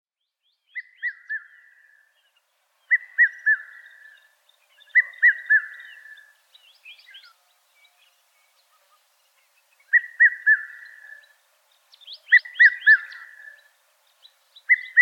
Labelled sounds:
Red-chested Cuckoo (Cuculus solitarius)
- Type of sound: call
- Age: adult
- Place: City of Matlosana (near Klerksdorp), Southern DC, North West, South Africa
- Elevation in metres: 1400
- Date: 2021-11-13 07:00
- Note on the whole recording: Calling next to well wooded steep hillside